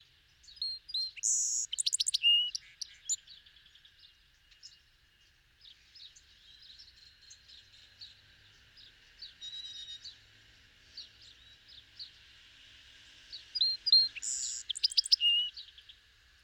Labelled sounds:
Song Sparrow (Melospiza melodia)
- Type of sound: song
- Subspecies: mexicana
- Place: Iztapalapa (near Ciudad de México), Ciudad de México, Mexico
- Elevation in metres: 2200
- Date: 2021-01-27 09:30